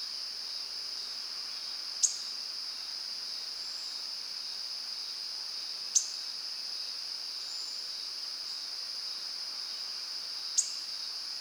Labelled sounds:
Indigo Bunting (Passerina cyanea)